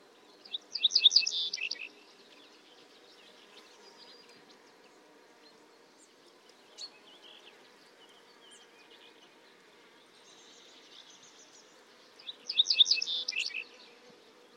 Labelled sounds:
Cinereous Bunting (Emberiza cineracea)
- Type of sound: song
- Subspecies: cineracea
- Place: Ipsilou Monastery, Greece
- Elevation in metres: 320
- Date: 2014-04-20 10:00